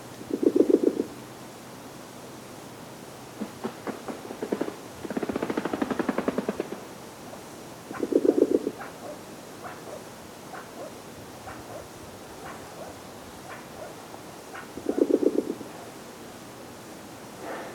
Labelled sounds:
Tawny-browed Owl (Pulsatrix koeniswaldiana)